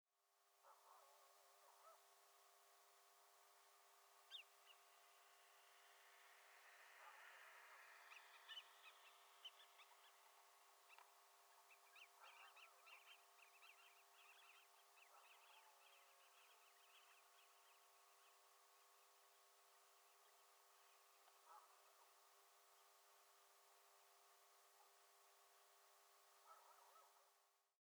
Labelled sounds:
Marsh Sandpiper (Tringa stagnatilis)
- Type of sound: nocturnal flight call
- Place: Stepnoy, Sozak, South Kazakhstan Province, Kazakhstan
- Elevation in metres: 260
- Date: 2022-04-22 01:50